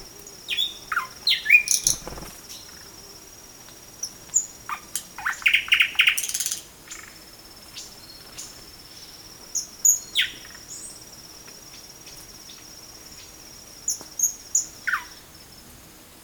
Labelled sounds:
Thrush Nightingale (Luscinia luscinia)